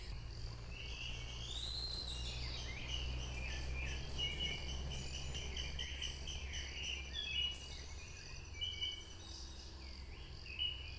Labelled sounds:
Scale-crested Pygmy Tyrant (Lophotriccus pileatus)
- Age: adult
- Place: Asociación Ambiental Finca Cántaros, Costa Rica
- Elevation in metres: 1200
- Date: 2022-04-29 09:00